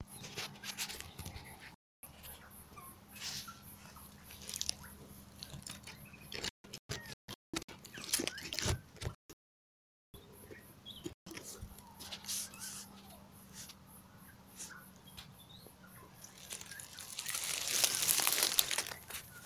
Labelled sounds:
Superb Lyrebird (Menura novaehollandiae)
- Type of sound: call, imitation, song
- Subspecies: novaehollandiae
- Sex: male
- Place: Faulconbridge, Blue Mountains City Council, New South Wales, Australia
- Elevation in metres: 480
- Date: 2018-11-10 16:05
- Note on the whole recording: Recorded while I was in the bush, it was calling from one of its mounds near rocks / cliffs, and has been seen at other times near there. Silenced some bits and normalized